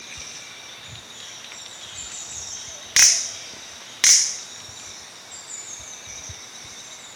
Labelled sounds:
Pin-tailed Manakin (Ilicura militaris)
- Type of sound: wing snapping
- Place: Boa Nova humid area, Bahia, Brazil
- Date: 2004-02-06 06:45
- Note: ID certainty 100%. (Archiv. tape 308 side B track 28 seq. B)